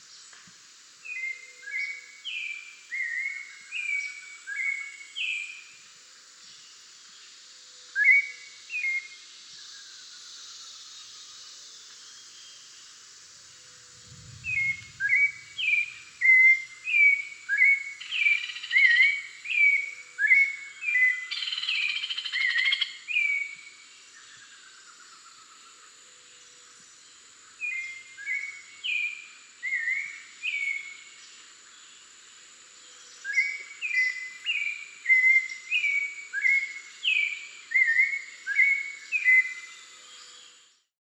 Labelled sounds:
Clay-colored Thrush (Turdus grayi)
- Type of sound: song